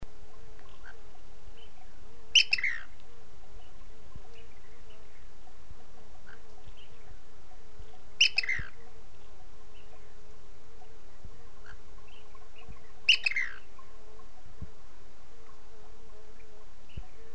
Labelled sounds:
Ash-throated Flycatcher (Myiarchus cinerascens)
- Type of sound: dawn song
- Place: Sierra Los Pinos above San Antonio de la Sierra, Baja Sur, Mexico
- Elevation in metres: 1000
- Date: 2007-03-20 06:10
- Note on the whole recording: downslope from GPS 23° 36.890’ 109° 54.992’